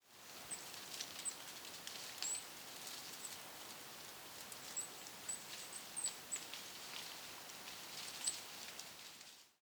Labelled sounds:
Coal Tit (Periparus ater)
- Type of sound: call, high pitched contact call
- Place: Bludesch (near Schnifis), Feldkirch District, Vorarlberg, Austria
- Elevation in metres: 650
- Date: 2021-11-28 10:30
- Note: mixed species flock in mixed coniferous-deciduous forest, focus on Coal Tit foraging in a small spruce tree in the undergrowth (distance ~5-10m)